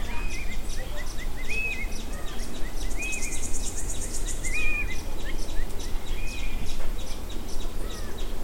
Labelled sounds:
Black Hawk-Eagle (Spizaetus tyrannus)
- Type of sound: flight call
- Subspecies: tyrannus
- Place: Secretário, Petrópolis, Rio de Janeiro, Brazil
- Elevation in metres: 550
- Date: 2018-06-02 11:30